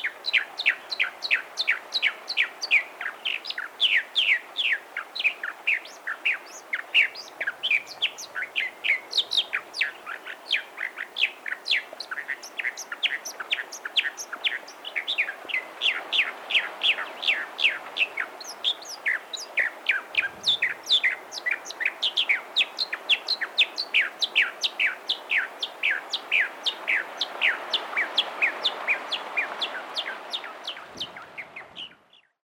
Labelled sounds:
Bahama Mockingbird (Mimus gundlachii)
- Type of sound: song